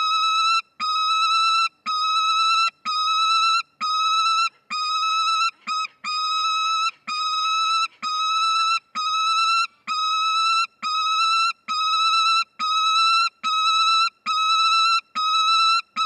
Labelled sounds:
Peregrine Falcon (Falco peregrinus)
- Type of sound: call